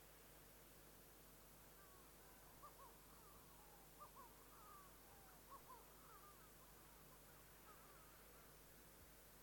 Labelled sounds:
Manx Shearwater (Puffinus puffinus)
- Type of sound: nocturnal flight call
- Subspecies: puffinus
- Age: adult
- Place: Kinloch, Isle of Rum, Scotland, United Kingdom
- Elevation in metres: 10
- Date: 2021-04-13 03:57